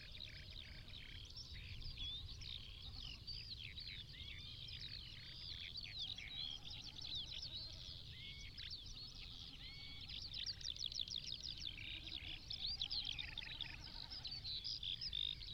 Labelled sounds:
Common Snipe (Gallinago gallinago)